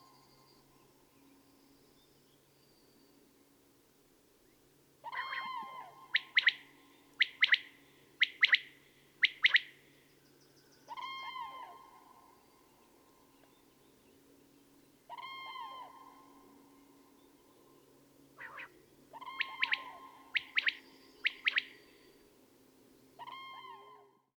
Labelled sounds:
Common Quail (Coturnix coturnix)